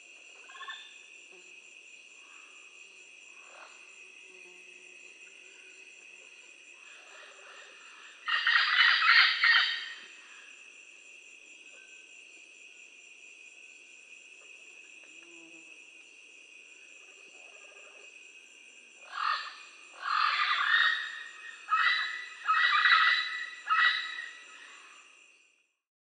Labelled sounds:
Southern Mealy Amazon (Amazona farinosa)